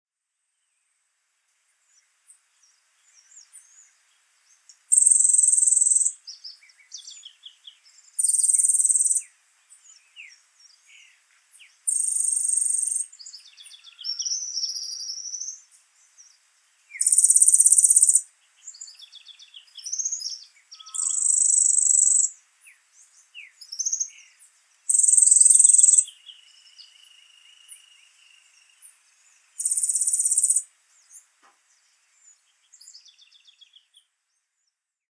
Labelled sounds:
Yellow-faced Grassquit (Tiaris olivaceus)
- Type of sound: song
- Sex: male
- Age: adult
- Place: Jardín, Antioquia, Colombia
- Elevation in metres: 1800
- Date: 2022-07-14 06:41